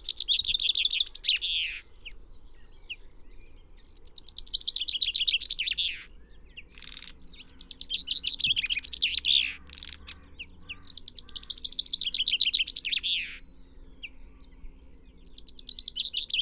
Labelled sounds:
Common Chaffinch (Fringilla coelebs)